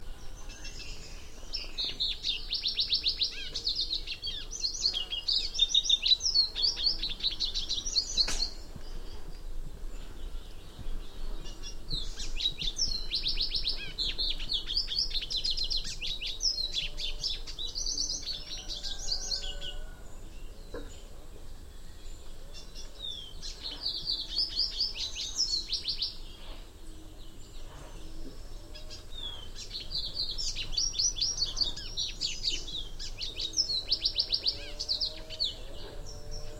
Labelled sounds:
Black-headed Siskin (Spinus notatus)
- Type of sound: song
- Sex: male
- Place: Cumbres de Aquila, Ver, Mexico
- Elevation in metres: 2500
- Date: 2015-07-18 11:00
- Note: id 95% sure